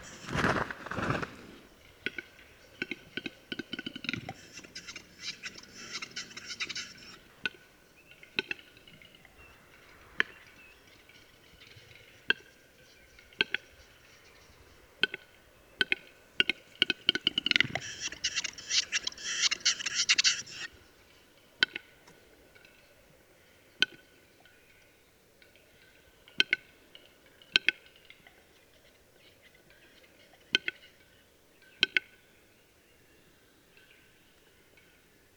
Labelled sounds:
Western Capercaillie (Tetrao urogallus)
- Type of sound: song